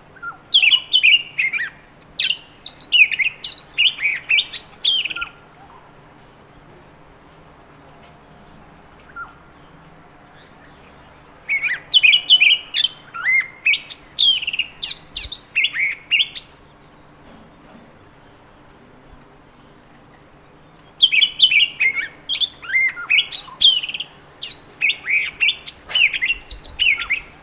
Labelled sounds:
White-throated Robin-Chat (Cossypha humeralis)
- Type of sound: song